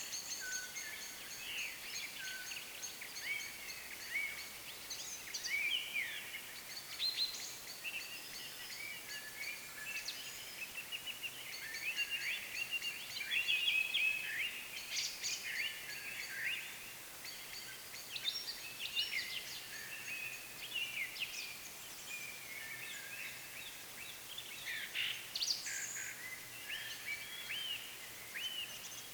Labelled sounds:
Eurasian Pygmy Owl (Glaucidium passerinum)
- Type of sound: song